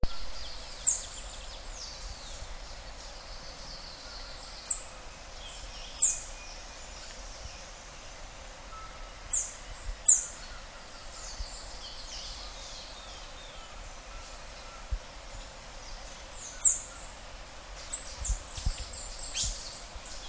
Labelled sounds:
Green-headed Tanager (Tangara seledon)
- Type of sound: call
- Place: Ilhabela, São Paulo, Brazil
- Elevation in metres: 190
- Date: 2013-11-21 08:30